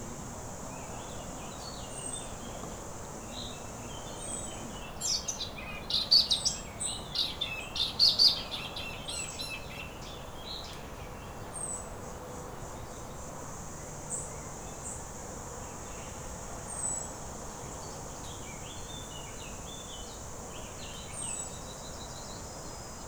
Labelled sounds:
Eurasian Blackcap (Sylvia atricapilla)